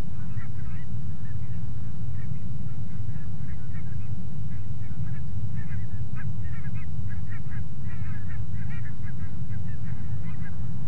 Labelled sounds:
Barnacle Goose (Branta leucopsis)
- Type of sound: flight call